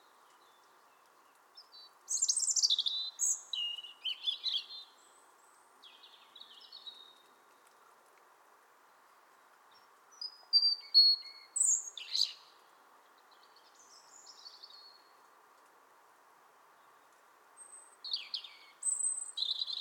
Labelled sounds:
European Robin (Erithacus rubecula)
- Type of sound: song
- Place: Fontaine-le-Comte, Vienne, Nouvelle-Aquitaine, France
- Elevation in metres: 130
- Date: 2020-02-07 20:00